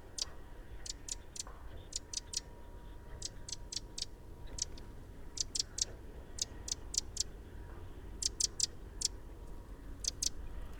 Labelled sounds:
Eurasian Wren (Troglodytes troglodytes)